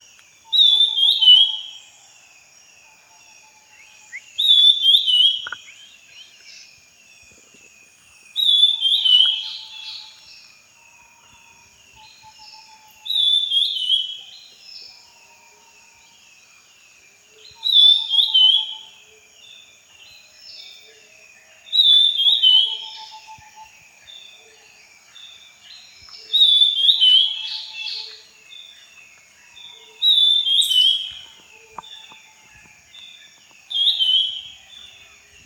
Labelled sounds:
Bornean Black-capped Babbler (Pellorneum capistratoides)
- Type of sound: song
- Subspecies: morrelli
- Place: Rainforest Discovery Center, Sepilok, Sabah, Borneo, Malaysia
- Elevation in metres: 20
- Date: 2009-07-10 07:12